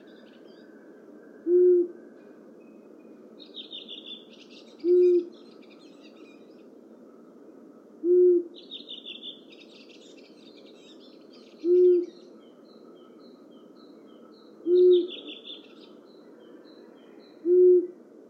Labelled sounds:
Long-eared Owl (Asio otus)
- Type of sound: song